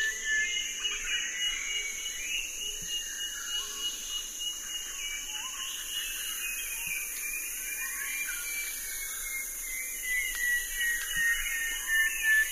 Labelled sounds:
Yellow Longbill (Macrosphenus flavicans)